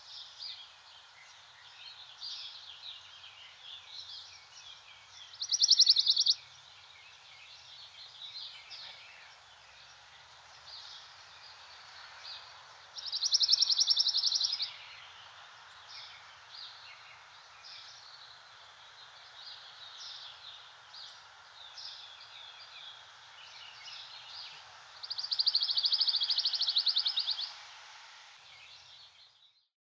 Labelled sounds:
Pine Warbler (Setophaga pinus)
- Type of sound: song